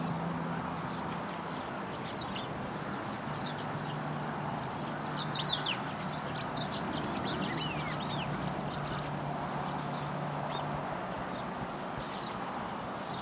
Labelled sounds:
Reichenow's Seedeater (Crithagra reichenowi)
- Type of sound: call, song
- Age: adult
- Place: Dundori (near Nakuru), Bahati, Nakuru County, Kenya
- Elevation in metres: 1900
- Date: 2023-06-12 07:30